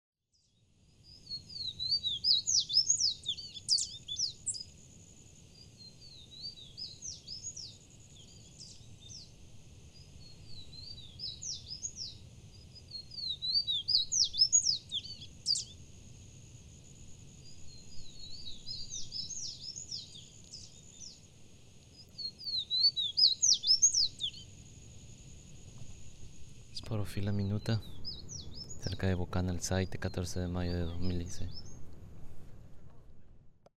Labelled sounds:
Ruddy-breasted Seedeater (Sporophila minuta)
- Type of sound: song
- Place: Barra de Santiago, Jujutla, Ahuachapan, El Salvador
- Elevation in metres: 10
- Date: 2016-05-14 11:00